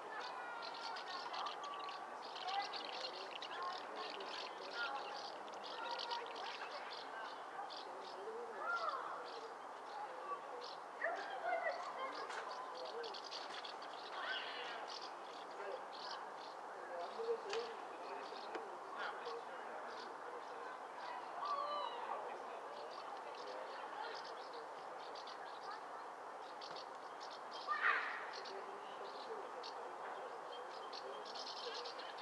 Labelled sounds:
Common House Martin (Delichon urbicum)
- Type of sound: flight call